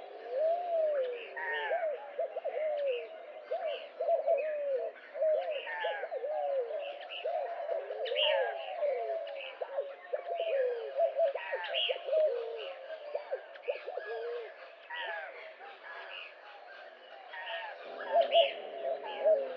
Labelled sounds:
Red-billed Pigeon (Patagioenas flavirostris)